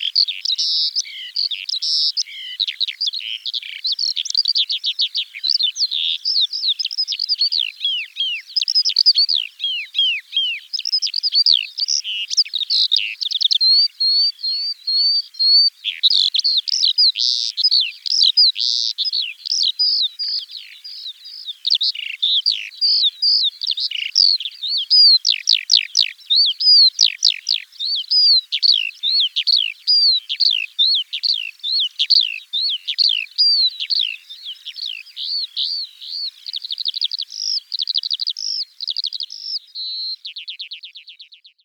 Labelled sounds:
Eurasian Skylark (Alauda arvensis)
- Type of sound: song